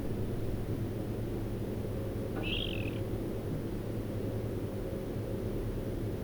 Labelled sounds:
Water Rail (Rallus aquaticus)
- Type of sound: nocturnal flight call
- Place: Marki, Wołomin County, Masovian Voivodeship, Poland
- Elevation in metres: 80
- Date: 2020-06-09 23:00